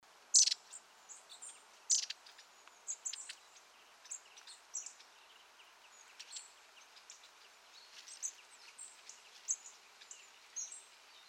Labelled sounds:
Long-tailed Tit (Aegithalos caudatus)
- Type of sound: call
- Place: Riera de Pierola, L'Anoia, Catalunya, Spain
- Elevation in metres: 320
- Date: 2017-11-11 08:00
- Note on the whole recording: Flock foraging on a poplar. Several types of calls